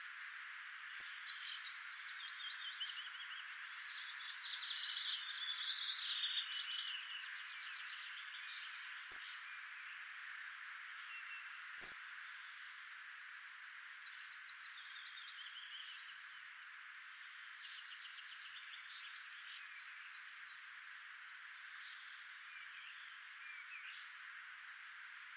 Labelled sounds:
Yellowhammer (Emberiza citrinella)
- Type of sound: call
- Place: Balsfjord kommune, Troms, Norway
- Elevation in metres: 10
- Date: 2018-05-24 05:00